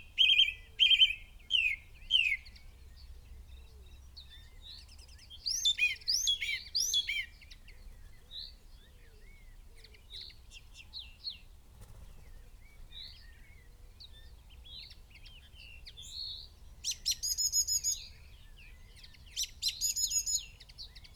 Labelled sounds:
Song Thrush (Turdus philomelos)
- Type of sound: song